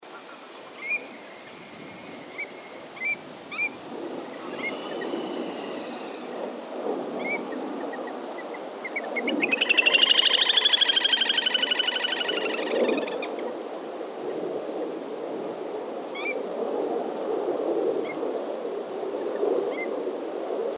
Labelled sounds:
Little Grebe (Tachybaptus ruficollis)
- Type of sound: song
- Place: Eittinger Weiher, Oberbayern, Bayern, Germany
- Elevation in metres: 440
- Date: 2018-04-08 14:00